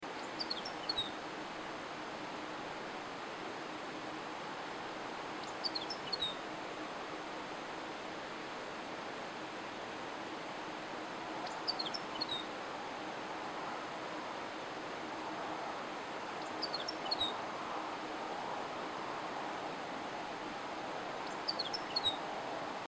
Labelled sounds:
Yellow-rumped Thornbill (Acanthiza chrysorrhoa)
- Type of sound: call
- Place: Hattah, Mildura Rural City, Victoria, Australia
- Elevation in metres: 50
- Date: 2016-08-13 10:00